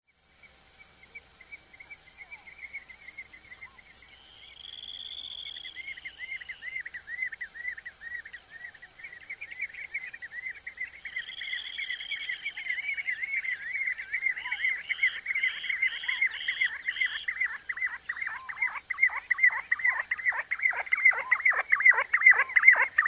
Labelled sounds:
Common Ringed Plover (Charadrius hiaticula)
- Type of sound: song
- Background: Dunlin (Calidris alpina)
- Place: Coastal meadows near Põgari-Sassi, Estonia
- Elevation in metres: 0
- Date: 2018-04-14 19:23
- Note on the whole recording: Flying overhead while patrolling the breeding grounds. Recorded from webcam coastal meadows Põgari-Sassi, Estonia